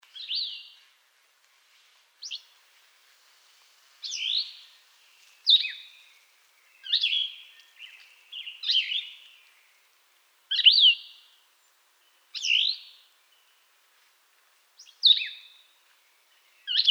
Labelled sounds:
Cassin's Vireo (Vireo cassinii)
- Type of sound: song
- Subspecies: cassinii
- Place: Purden Lake Provincial Park, British Columbia, Canada
- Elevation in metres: 800
- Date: 2014-06-26 07:21
- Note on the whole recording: 2nd recording of this individual; singing in the canopy of tall boreal forest